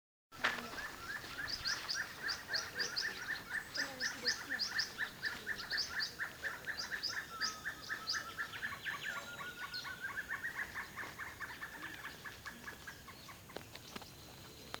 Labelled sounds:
Two-banded Puffbird (Hypnelus bicinctus)
- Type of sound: song
- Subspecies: bicinctus
- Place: Hacienda Guáquira, San Felipe, Yaracuy, Venezuela
- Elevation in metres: 130
- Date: 2015-07-11 08:30
- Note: la grabación no fué modificada, altura media 2metros, bosque primario, posado muy pasivamente, su pico no se abre cuando canta. Adulto color característico de la especie